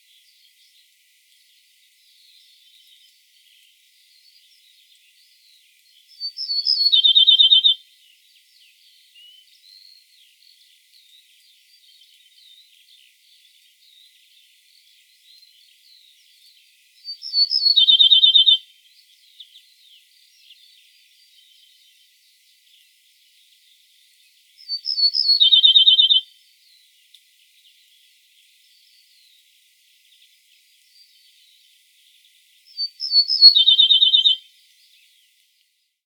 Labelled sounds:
Ortolan Bunting (Emberiza hortulana)
- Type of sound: song